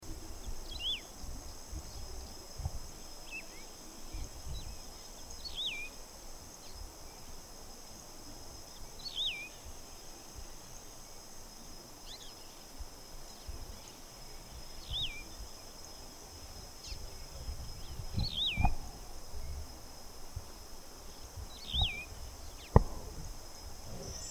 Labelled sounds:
Wedge-tailed Grass Finch (Emberizoides herbicola)
- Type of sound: song
- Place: Cedro - Santa Cruz Cabrália, Bahia, Brazil
- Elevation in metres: 170
- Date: 2012-05-11 06:30
- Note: FNJV 29797 - Casa da Floresta